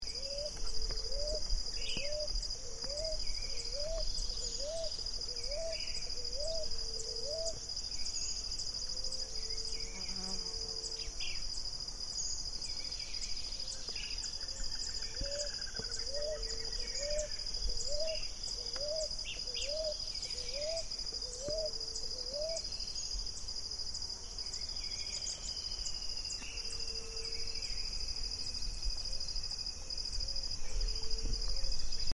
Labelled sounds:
Ruddy Ground Dove (Columbina talpacoti)
- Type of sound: song
- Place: Reserva Ecológica de Guapi Açu (REGUA), RJ, Brazil
- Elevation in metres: 30
- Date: 2011-12-08 08:25
- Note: Typical, natural song, in two bouts. Recorded from the footpaths that encircle the large wetlands on the main reserve grounds